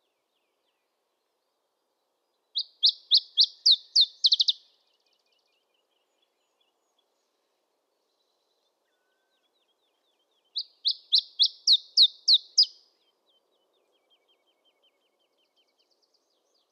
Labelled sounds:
Iberian Chiffchaff (Phylloscopus ibericus)
- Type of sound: song